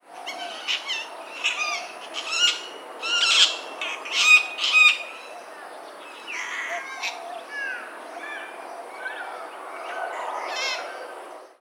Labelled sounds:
Blue-naped Parrot (Tanygnathus lucionensis)
- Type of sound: call
- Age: adult
- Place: Kota Kinabalu District (near Kota Kinabalu), Bahagian Pantai Barat, Sabah, Malaysia
- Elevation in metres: 0
- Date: 2023-02-06 17:10
- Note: sedentary trees by the sea, near the nest